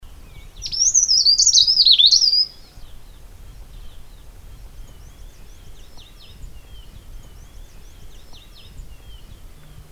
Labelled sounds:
Scaly-breasted Cupwing (Pnoepyga albiventer)
- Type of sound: song
- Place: Sengor, Bhutan
- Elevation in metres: 3000
- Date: 2019-04-01 10:30